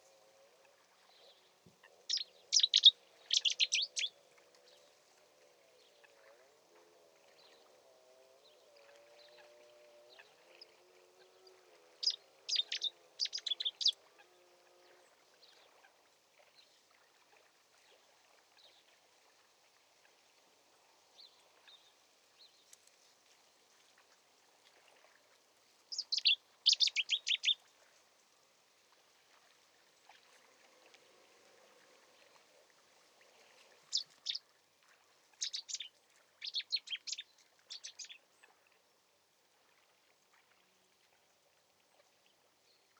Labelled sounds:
Cetti's Warbler (Cettia cetti)
- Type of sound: song
- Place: Lingé, Indre, Centre-Val de Loire, France
- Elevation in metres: 90
- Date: 2021-01-16 10:00